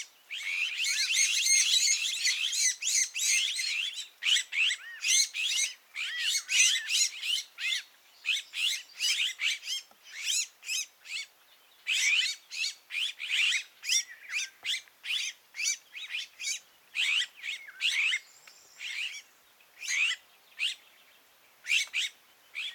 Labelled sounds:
Iberian Magpie (Cyanopica cooki)